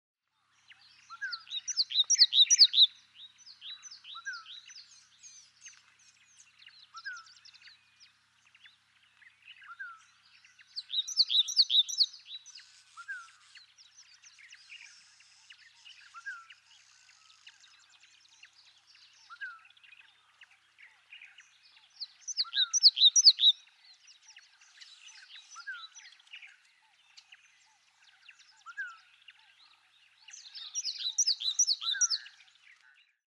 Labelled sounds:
Somali Bunting (Emberiza poliopleura)
- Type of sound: song
- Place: South of Yabello, Ethiopia
- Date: 2015-12-15 7:00